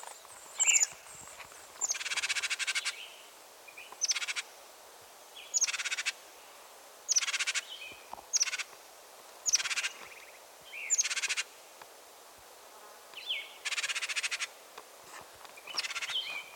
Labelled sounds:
Juniper Titmouse (Baeolophus ridgwayi)
- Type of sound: call